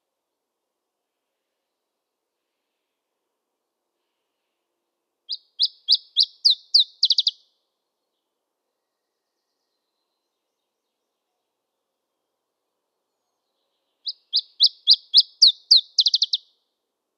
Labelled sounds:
Iberian Chiffchaff (Phylloscopus ibericus)
- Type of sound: song